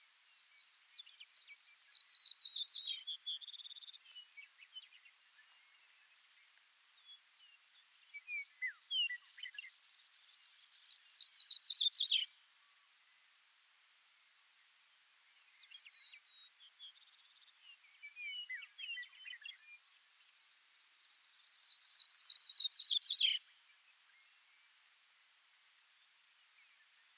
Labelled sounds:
Sprague's Pipit (Anthus spragueii)
- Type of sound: flight song